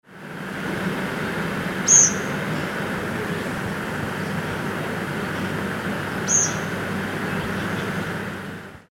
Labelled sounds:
Tree Pipit (Anthus trivialis)
- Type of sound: flight call, migration flight call
- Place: Falsterbo, Sweden
- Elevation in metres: 5
- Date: 2007-08-18 05:30